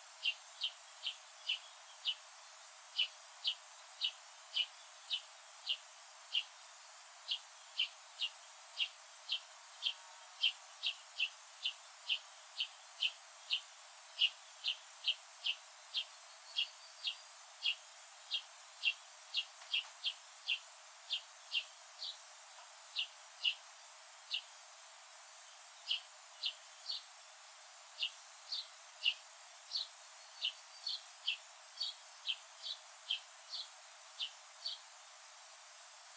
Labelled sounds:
Eurasian Tree Sparrow (Passer montanus)